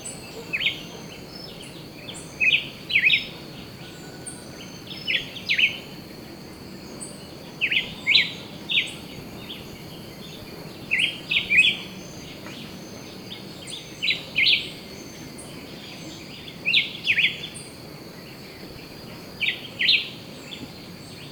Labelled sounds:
Black-whiskered Vireo (Vireo altiloquus)
- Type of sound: song